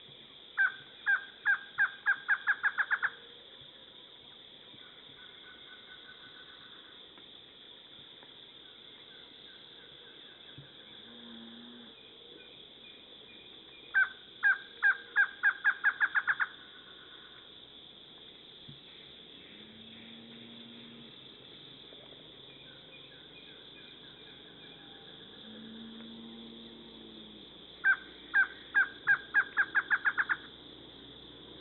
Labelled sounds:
Northern Slaty Antshrike (Thamnophilus punctatus)
- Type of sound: song
- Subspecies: huallagae
- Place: Quebrada Upaquihua, San Martin dept., Peru
- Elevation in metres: 260
- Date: 2015-06-27 08:00